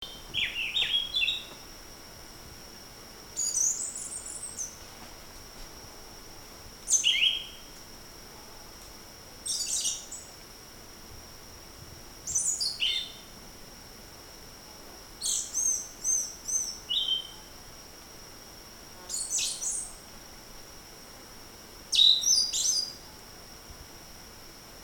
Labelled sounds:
Pale-eyed Thrush (Turdus leucops)
- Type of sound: song
- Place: RNA Arrierito Antioqueño, Anorí, Antioquia, Colombia
- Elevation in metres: 1700
- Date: 2010-01-24 15:00